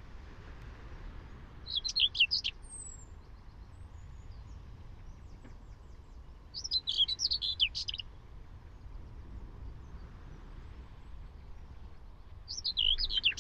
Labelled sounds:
Common Whitethroat (Curruca communis)